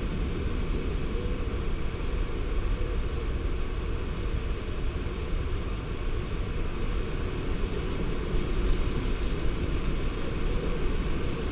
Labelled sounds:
Spotted Flycatcher (Muscicapa striata)